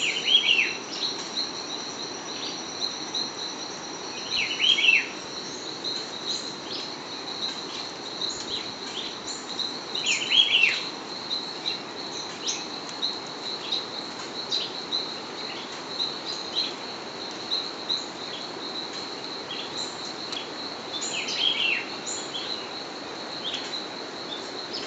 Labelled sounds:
Rufous-browed Peppershrike (Cyclarhis gujanensis)
- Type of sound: song